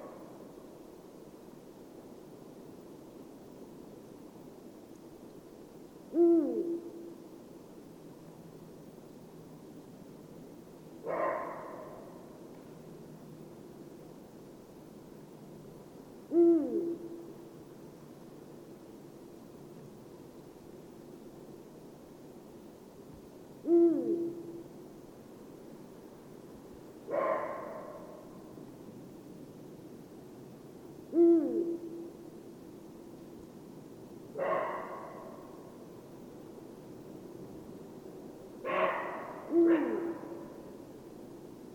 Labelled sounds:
Eurasian Eagle-Owl (Bubo bubo)
- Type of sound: song